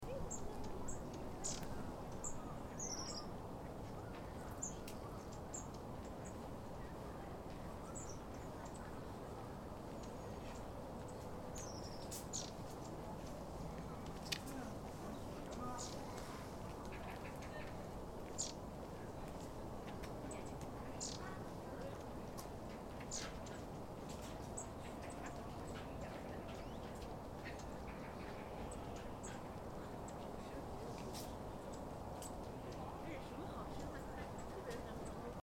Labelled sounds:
Silver-throated Bushtit (Aegithalos glaucogularis)
- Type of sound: call
- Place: Beijing, Beijing, China
- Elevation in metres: 50
- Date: 2021-10-17 13:30
- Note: same pack of birds as in XC681013